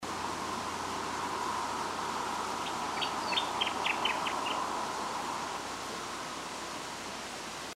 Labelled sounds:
Yellow-faced Honeyeater (Caligavis chrysops)
- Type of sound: call, song
- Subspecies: barroni
- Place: Queensland: Cape York Peninsula: Daintree NP, Australia
- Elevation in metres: 300
- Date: 1999-07-30 11:30
- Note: Ref.:42:09-42:17